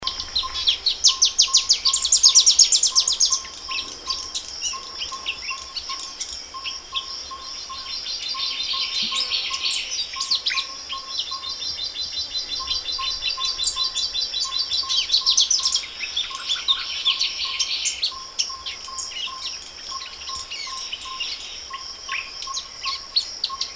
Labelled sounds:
Johanna's Sunbird (Cinnyris johannae)
- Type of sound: song
- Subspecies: johannae
- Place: Mount Cameroon, Cameroon
- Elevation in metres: 1300
- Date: 2012-03-27
- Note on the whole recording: singing and moving about a small flowering tree next to the trail